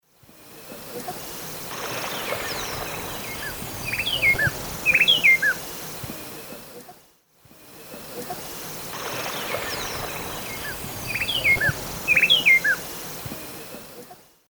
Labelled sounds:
Bar-winged Wood Wren (Henicorhina leucoptera)
- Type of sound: song
- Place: Zamora-Chinchipe: Mirador, Cordillera del Condor, Ecuador
- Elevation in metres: 1300
- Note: Moore et al. 2013: Bird Sounds of Ecuador DVD looped once